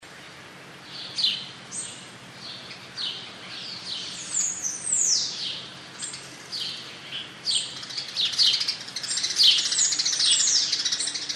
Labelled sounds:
House Sparrow (Passer domesticus)
- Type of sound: call
- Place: Playa Bávaro, Punta Cana, Dominican Republic
- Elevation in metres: 5
- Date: 2012-06-10 06:00
- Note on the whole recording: Some people talking in the background